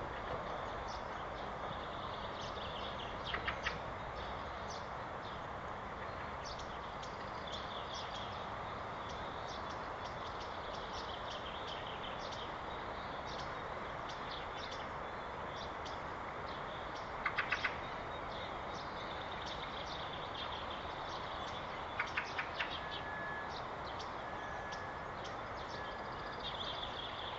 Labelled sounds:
Fieldfare (Turdus pilaris)
- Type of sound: call